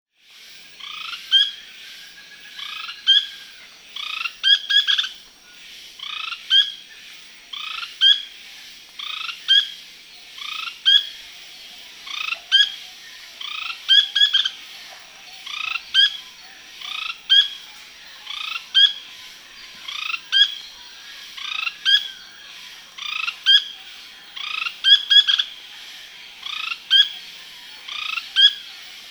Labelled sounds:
Chestnut-throated Spinetail (Synallaxis cherriei)
- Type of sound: song
- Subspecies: cherriei
- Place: Cristalino Jungle Lodge, MT, Brazil
- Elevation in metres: 200
- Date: 2011-09-18 10:20